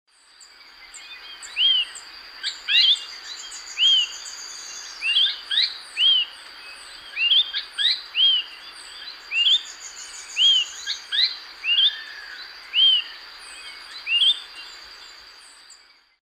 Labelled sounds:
Smoke-colored Pewee (Contopus fumigatus)
- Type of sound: dawn song
- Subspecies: zarumae
- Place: Pichincha: 1-4 km SSW of Tandayapa, Ecuador
- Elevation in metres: 1900